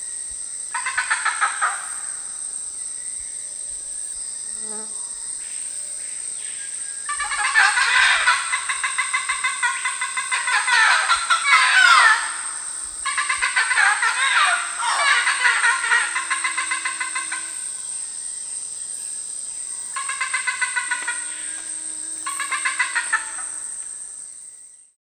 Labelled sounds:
Red-throated Caracara (Ibycter americanus)
- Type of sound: call